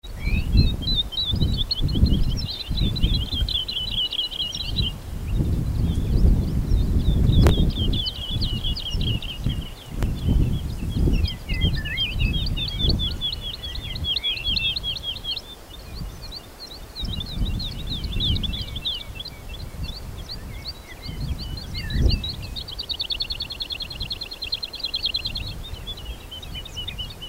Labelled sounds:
Woodlark (Lullula arborea)
- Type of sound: song
- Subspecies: arborea
- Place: La Montagne Noir, La Liviniere, France
- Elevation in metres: 200
- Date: 2011-05-11
- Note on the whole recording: Two birds hanging in the air singing